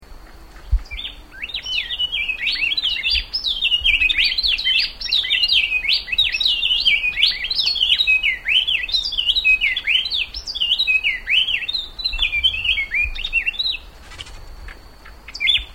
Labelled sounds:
Grey-breasted Wood Wren (Henicorhina leucophrys)
- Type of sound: duet, song
- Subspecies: boliviana
- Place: Old road Cochabamba - Villa Tunari; Carrasco NP, Cochabamba, Bolivia
- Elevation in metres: 450
- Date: 1997-10-01 16:08
- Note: At 2055 m